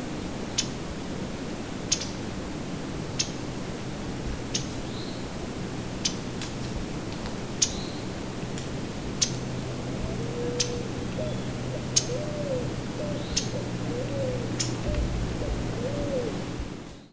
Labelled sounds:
Black-goggled Tanager (Trichothraupis melanops)
- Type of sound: call